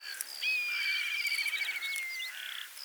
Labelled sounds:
Black Kite (Milvus migrans)
- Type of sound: flight call
- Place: Main-Taunus-Kreis (near Flörsheim am Main), Darmstadt, Hessen, Germany
- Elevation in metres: 120
- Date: 2021-06-03 09:00